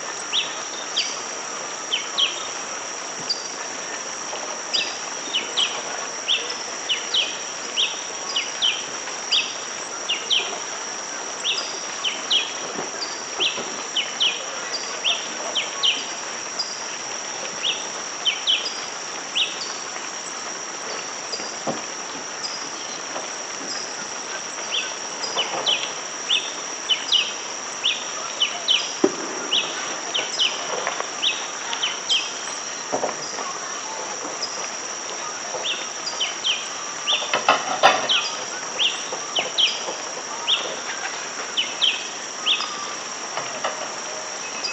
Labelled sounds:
Masked Crimson Tanager (Ramphocelus nigrogularis)
- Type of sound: song